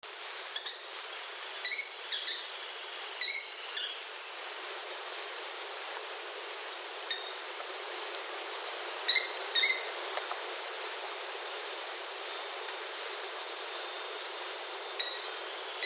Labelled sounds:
White-bellied Tody-Tyrant (Hemitriccus griseipectus)
- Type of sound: call
- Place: Buena Vista (Santa Cruz)., Bolivia
- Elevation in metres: 325